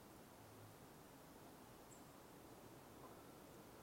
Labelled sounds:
Song Thrush (Turdus philomelos)
- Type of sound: call, flight call, nocturnal flight call
- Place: Filey, North Yorkshire, England, United Kingdom
- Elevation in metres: 40
- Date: 2020-11-21 23:45